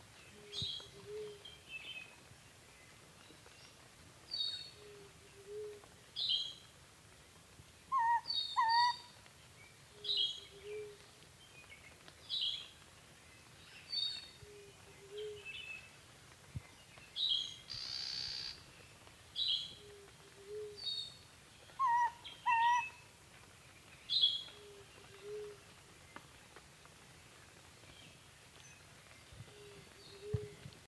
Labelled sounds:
White-throated Antpitta (Grallaria albigula)
- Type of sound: song